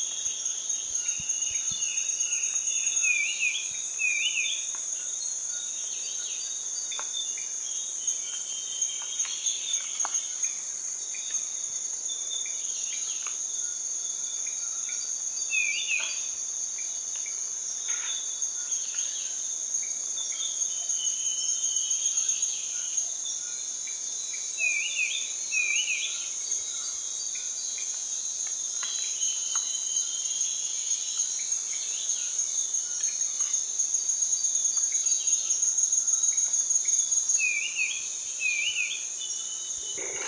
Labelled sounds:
Black-capped Becard (Pachyramphus marginatus)
- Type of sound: song
- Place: Itacoatiara, Itacoatiara, Amazonas, Brazil
- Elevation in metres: 20
- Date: 2018-05-28 07:00